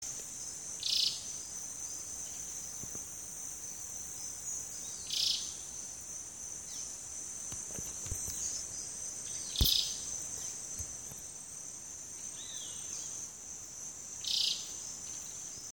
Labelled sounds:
Bay Wren (Cantorchilus nigricapillus)
- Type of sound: song
- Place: San Francisco, Antioquia, Colombia
- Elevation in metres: 320
- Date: 2014-04-14 16:33